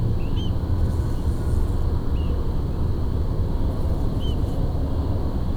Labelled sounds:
Rose-breasted Grosbeak (Pheucticus ludovicianus)
- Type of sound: nocturnal flight call
- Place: Elkins Park, PA, United States
- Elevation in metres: 60
- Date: 2023-09-20 05:33